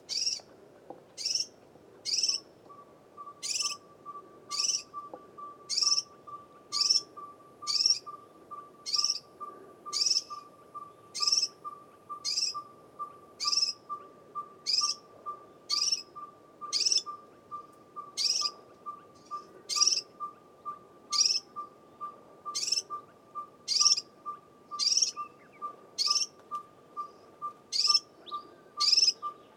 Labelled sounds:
Collared Sunbird (Hedydipna collaris)
- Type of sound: call
- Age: adult
- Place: Ndlambe Local Municipality (near Seafield), Western District, Eastern Cape, South Africa
- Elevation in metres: 70
- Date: 2021-02-19 09:30
- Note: Bird calling from bushes near a wooded stream in mid summer